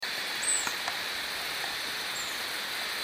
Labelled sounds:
Variegated Flycatcher (Empidonomus varius)
- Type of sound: call
- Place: Araponga, Minas Gerais, Brazil
- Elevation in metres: 950
- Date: 2012-02-03 10:30